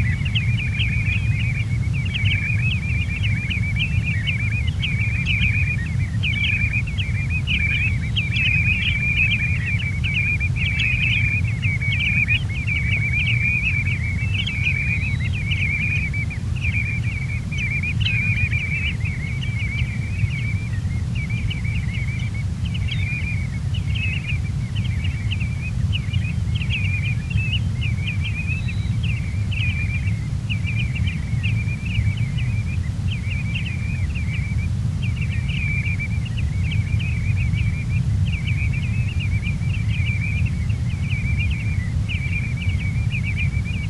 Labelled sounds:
Common Redshank (Tringa totanus)
- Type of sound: nocturnal flight call